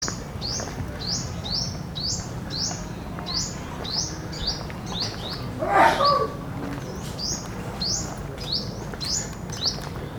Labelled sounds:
Purple Sunbird (Cinnyris asiaticus)
- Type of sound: call
- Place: Lăk, Đắk Lắk, Vietnam
- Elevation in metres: 500
- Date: 2015-12-27 08:00